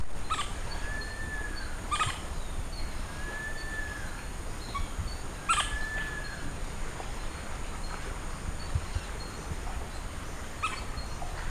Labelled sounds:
Crimson-crested Woodpecker (Campephilus melanoleucos)
- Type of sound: song
- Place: Manacapuru, Amazonas, Brazil
- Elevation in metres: 10
- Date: 2016-10-22 16:00